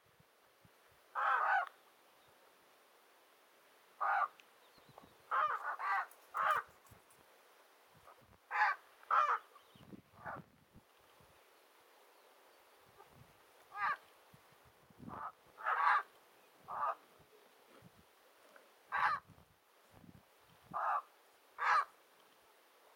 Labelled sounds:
African Spoonbill (Platalea alba)
- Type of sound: call
- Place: Lagunes de Palmarin, Fatick, Senegal
- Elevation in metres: 0
- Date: 2016-11-25 11:30
- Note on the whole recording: Several adults calling, from nests (several with young) in small colony in a baobab tree